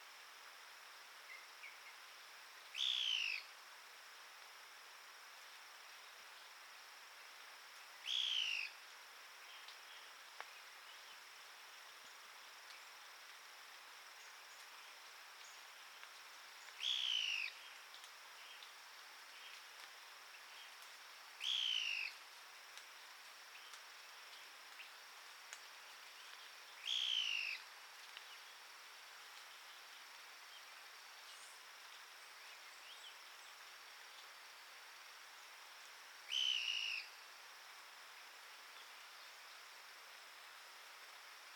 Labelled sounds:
Yungas Tody-Tyrant (Hemitriccus spodiops)